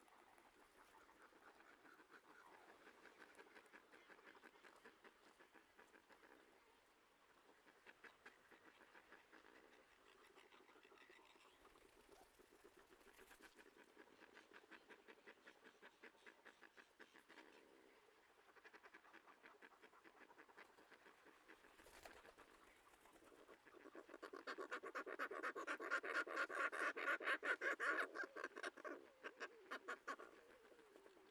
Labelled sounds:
Antarctic Petrel (Thalassoica antarctica)